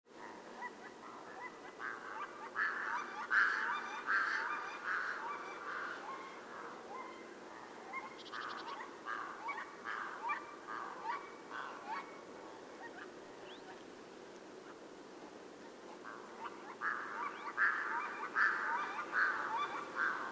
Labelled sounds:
Red-throated Loon (Gavia stellata)
- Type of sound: song
- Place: Knuthöjdmossen, Hällefors Närke, Sweden
- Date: 2010-07-19 05:00